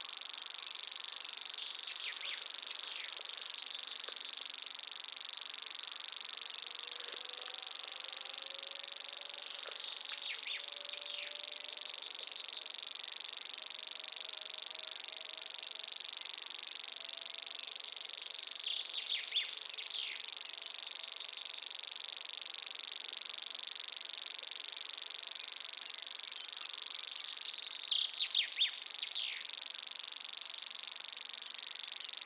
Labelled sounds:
Common Grasshopper Warbler (Locustella naevia)
- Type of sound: song